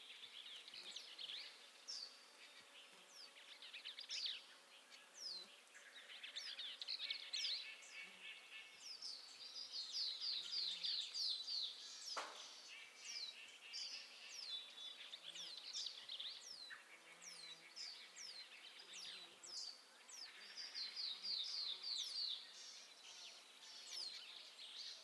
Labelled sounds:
Lesser Goldfinch (Spinus psaltria)